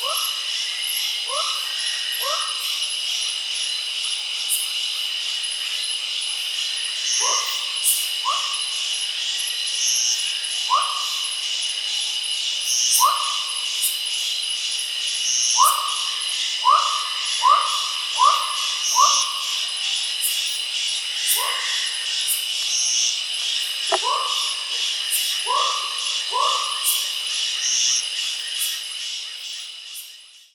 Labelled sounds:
Hylarana glandulosa
- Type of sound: advertisement call